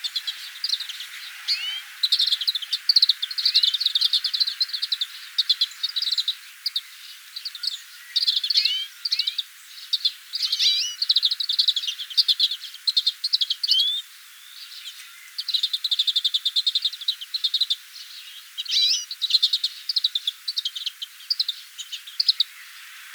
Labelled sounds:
Yellow-breasted Greenfinch (Chloris spinoides)
- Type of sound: call, song
- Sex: female, male
- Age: adult
- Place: Dirang, India
- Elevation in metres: 1800
- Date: 2024-02-17 07:00
- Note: songs and calls from a flock of about 30 birds